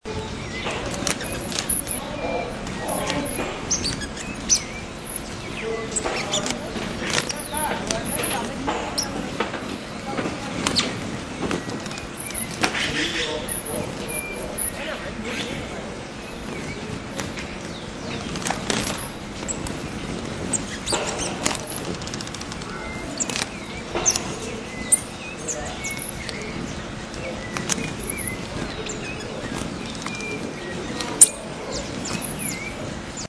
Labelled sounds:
Black Jacobin (Florisuga fusca)
- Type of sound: flight call
- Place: Itatiaia National Park - Simon Hotel, Brazil
- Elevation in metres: 1000
- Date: 2006-11-09 13:00